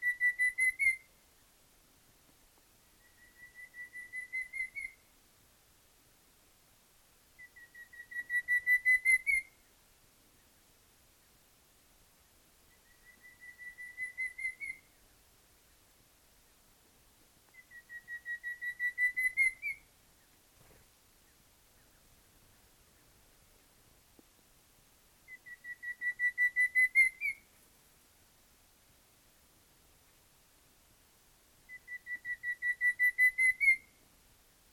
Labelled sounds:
Speckle-breasted Antpitta (Cryptopezus nattereri)
- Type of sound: song